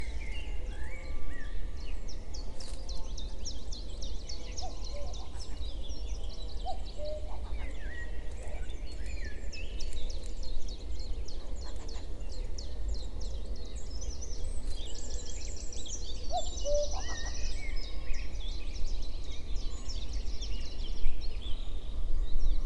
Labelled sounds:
Common Cuckoo (Cuculus canorus)
- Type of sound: call
- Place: Bishops Wood, near Chipnall, Shropshire/Staffordshire, England, United Kingdom
- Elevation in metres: 140
- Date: 2021-05-07 08:00